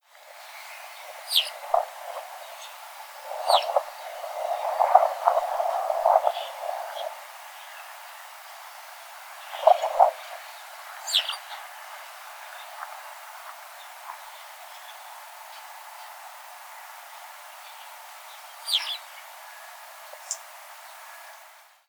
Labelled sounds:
Grey-crowned Rosy Finch (Leucosticte tephrocotis)
- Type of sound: call
- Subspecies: umbrina
- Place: St. Paul Island, Alaska, United States
- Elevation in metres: 3
- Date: 2012-06-20 12:26
- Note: Adult perched near nest, two other adults nearby